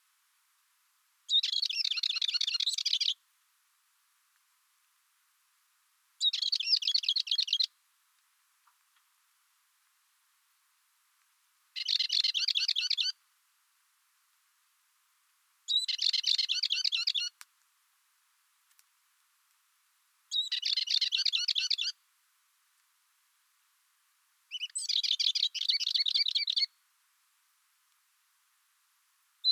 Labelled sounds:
Balearic Warbler (Curruca balearica)
- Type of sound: song
- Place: Serra de Tramuntana (near Pollença), Illes Balears, Illes Balears, Spain
- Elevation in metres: 180
- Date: 2017-03-08 16:35
- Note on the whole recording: same ind as XC358295, low Mediterranean scrubland vegetation on stony slope with scattered taller bushes frequently used as song-perches